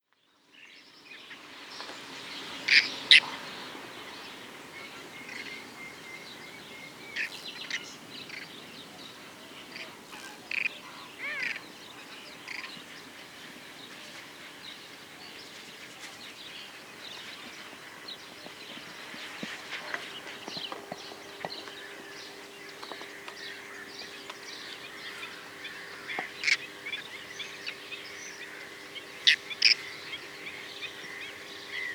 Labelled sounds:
Whiskered Tern (Chlidonias hybrida)
- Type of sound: call, flight call
- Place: Vauvert, Gard, Languedoc-Roussillon, France
- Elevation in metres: 0
- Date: 2018-04-22 16:00